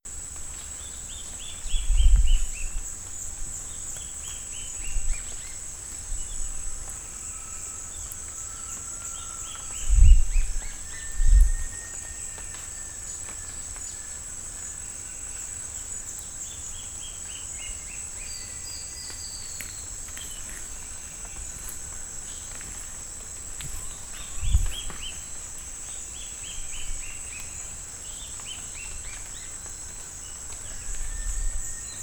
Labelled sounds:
White-flanked Antwren (Myrmotherula axillaris)
- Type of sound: song
- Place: Pipeline Road, Soberania National Park, Panama
- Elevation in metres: 70
- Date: 2017-05-06 06:26